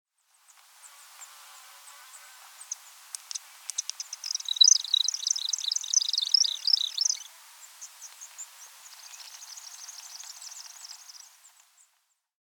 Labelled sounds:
White-winged Fairywren (Malurus leucopterus)
- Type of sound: call, song
- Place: Mount Wood Homestead area, Sturt NP, New South Wales, Australia
- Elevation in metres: 130
- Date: 2020-08-28 08:00
- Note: Note: Purple-backed Fairywren also calls and sings in background of this cut